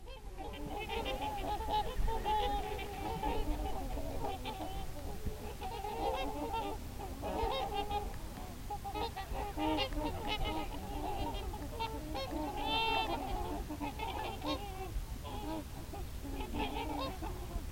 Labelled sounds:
Trumpeter Swan (Cygnus buccinator)
- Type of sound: call
- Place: Ghost Ridge Lake, Blackfeet Res, Glacier County, Montana, United States
- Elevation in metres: 1300
- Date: 2015-11-15 10:18